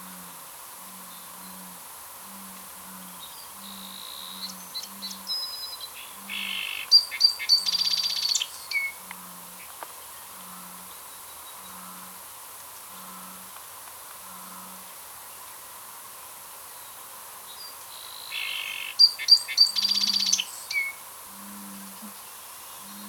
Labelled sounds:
Song Sparrow (Melospiza melodia)
- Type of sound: song